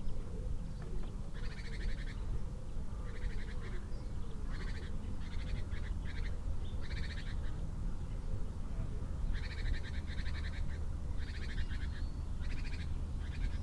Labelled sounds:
Great Tit (Parus major)
- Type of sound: call